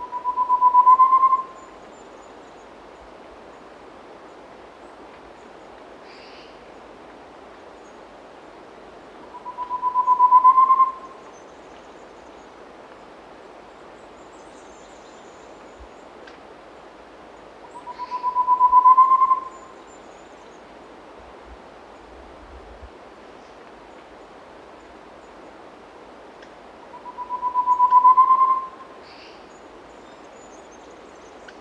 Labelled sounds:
Grey-naped Antpitta (Grallaria griseonucha)
- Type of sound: song